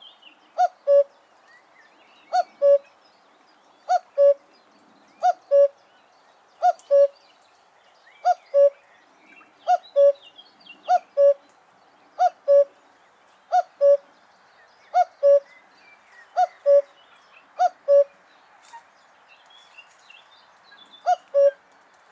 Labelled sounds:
Common Cuckoo (Cuculus canorus)
- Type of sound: song